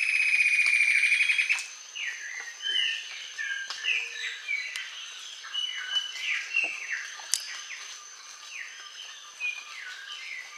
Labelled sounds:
Straight-billed Woodcreeper (Dendroplex picus)